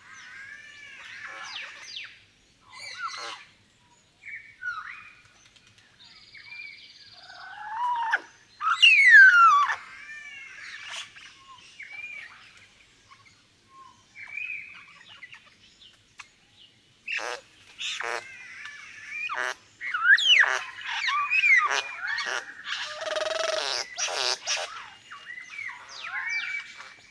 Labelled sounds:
Satin Bowerbird (Ptilonorhynchus violaceus)
- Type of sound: call